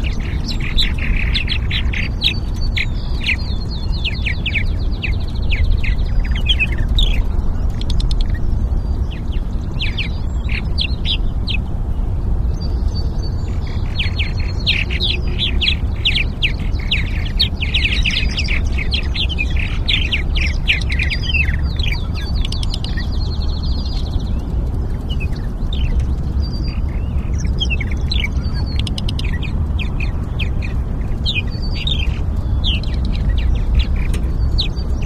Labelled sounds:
Purple Martin (Progne subis)